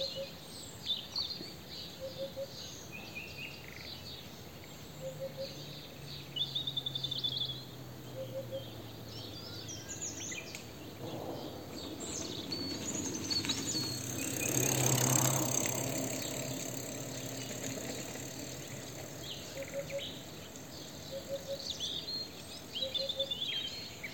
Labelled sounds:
Eurasian Hoopoe (Upupa epops)
- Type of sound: song